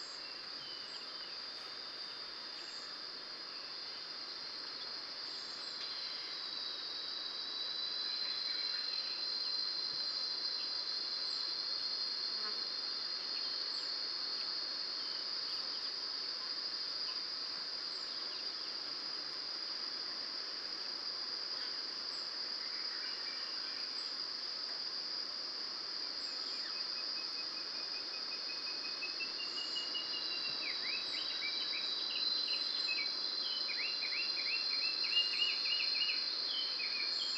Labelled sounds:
Miombo Scrub Robin (Cercotrichas barbata)
- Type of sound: song